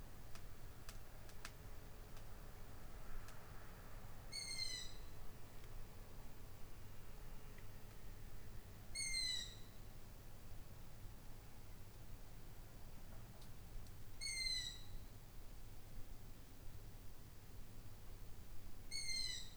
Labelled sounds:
Long-eared Owl (Asio otus)
- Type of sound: begging call